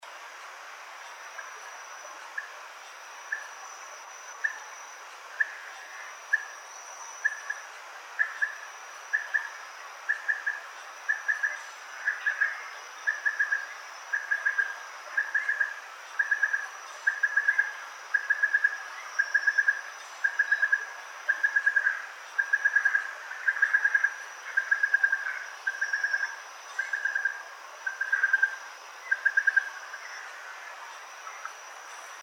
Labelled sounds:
Speckled Tinkerbird (Pogoniulus scolopaceus)
- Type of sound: song
- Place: Buhoma, Bwindi Impenetrable Forest, Uganda
- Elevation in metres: 1500
- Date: 2015-03-01 15:34